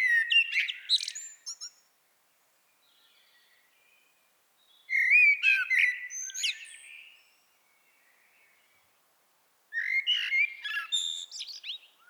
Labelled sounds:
Common Blackbird (Turdus merula)
- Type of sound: song